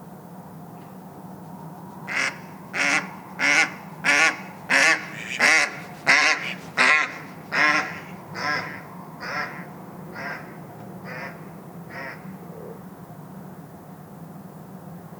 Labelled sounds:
Mallard (Anas platyrhynchos)
- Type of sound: flight call, nocturnal flight call
- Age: adult
- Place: Ida Gerhard, Netherlands
- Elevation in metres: 10
- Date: 2022-04-14 02:41